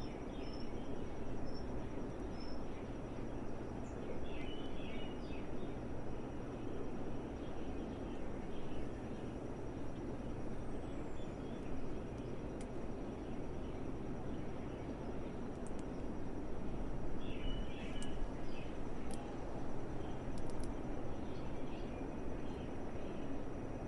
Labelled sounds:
Large Ground Finch (Geospiza magnirostris)
- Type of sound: song